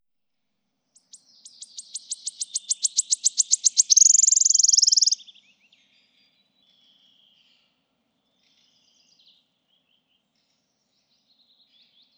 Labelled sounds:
Wood Warbler (Phylloscopus sibilatrix)
- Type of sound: song
- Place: Umeå stad, Västerbottens län, Sweden
- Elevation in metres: 10
- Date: 2022-05-13 13:00